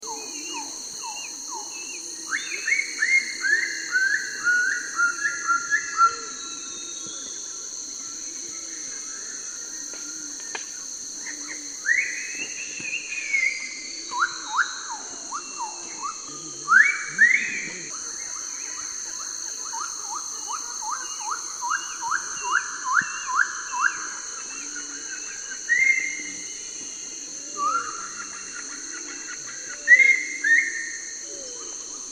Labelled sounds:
Pale-billed Sicklebill (Drepanornis bruijnii)
- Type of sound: call, song
- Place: Taja, Papua, Indonesia
- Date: 2009-08-04